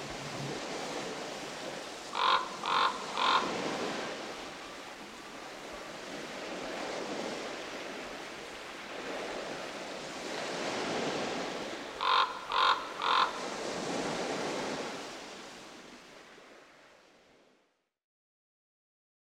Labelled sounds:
Northern Raven (Corvus corax)
- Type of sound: call